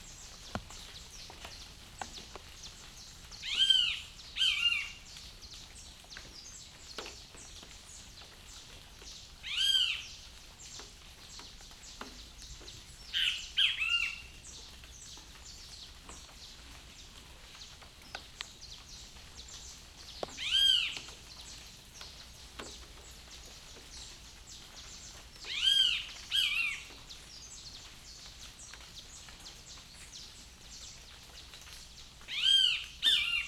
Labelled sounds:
Great Kiskadee (Pitangus sulphuratus)
- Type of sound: song